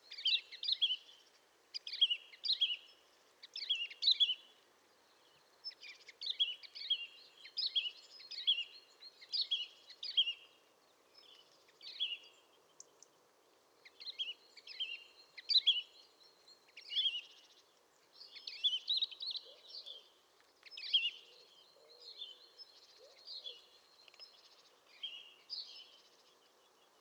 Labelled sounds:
Woodlark (Lullula arborea)